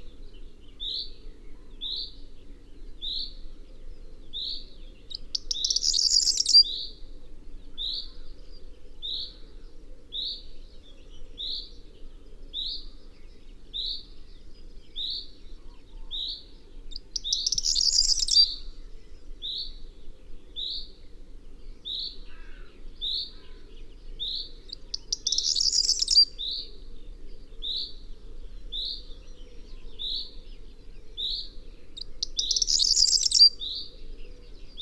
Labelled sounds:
Corn Bunting (Emberiza calandra)
- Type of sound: song